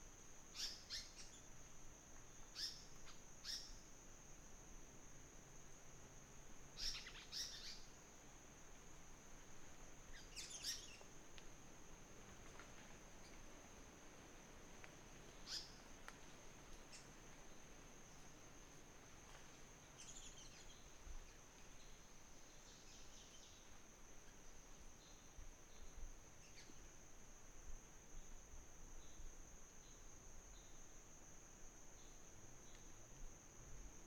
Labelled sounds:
Sao Tome Paradise Flycatcher (Terpsiphone atrochalybeia)
- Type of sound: song